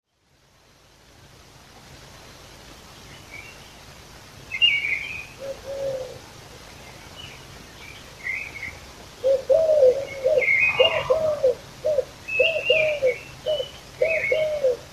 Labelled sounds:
Eurasian Collared Dove (Streptopelia decaocto)
- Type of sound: call, song
- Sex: male
- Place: Borovata gora, Strelcha, Pazardzhik Province, Bulgaria
- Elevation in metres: 480
- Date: 2016-02-15 16:33